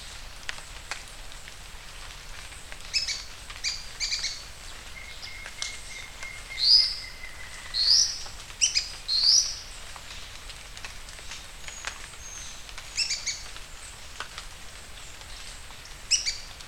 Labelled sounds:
White-throated Spadebill (Platyrinchus mystaceus)
- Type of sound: call